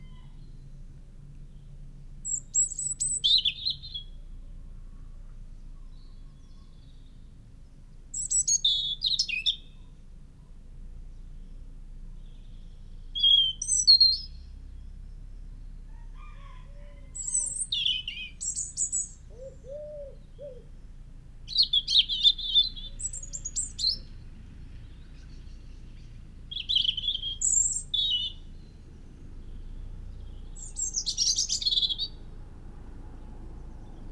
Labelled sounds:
European Robin (Erithacus rubecula)
- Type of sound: song
- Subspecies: melophilus
- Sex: male
- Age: adult
- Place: Ryedale District, (near Helperthorpe), North Yorkshire, England, United Kingdom
- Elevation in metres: 80
- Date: 2022-01-15 07:40